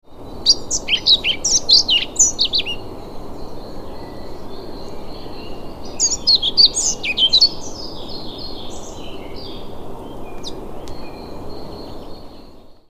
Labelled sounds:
European Pied Flycatcher (Ficedula hypoleuca)
- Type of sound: song
- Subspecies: hypoleuca
- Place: Viernheimer Heide, Germany
- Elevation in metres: 98
- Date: 2010-04-25 09:40